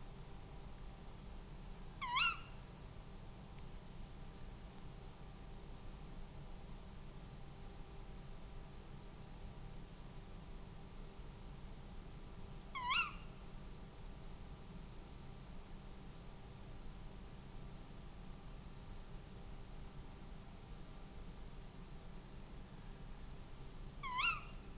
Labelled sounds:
Tawny Owl (Strix aluco)